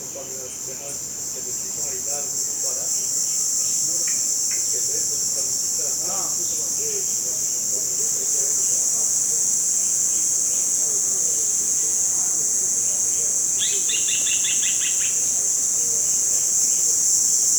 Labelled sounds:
Hispaniolan Woodpecker (Melanerpes striatus)
- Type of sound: song
- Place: Los Limones, Dominican Republic
- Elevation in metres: 280
- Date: 2014-09-28 16:00